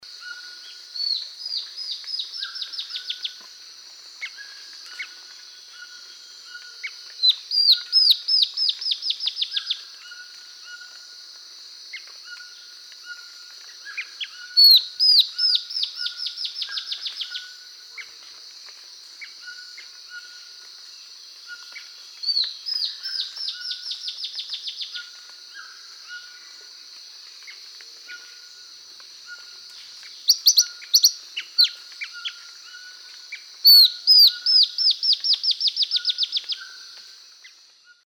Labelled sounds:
Dot-winged Antwren (Microrhopias quixensis)
- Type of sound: call, song
- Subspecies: bicolor
- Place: Borba, Amazonas, Brazil
- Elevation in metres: 30
- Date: 2004-08-15 06:31